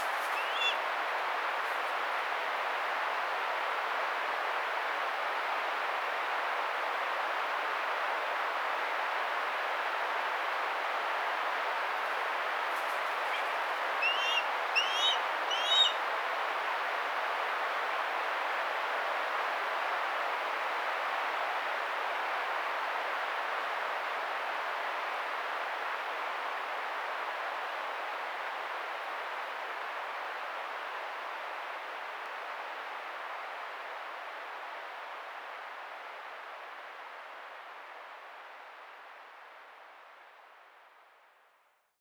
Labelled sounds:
Harris's Hawk (Parabuteo unicinctus)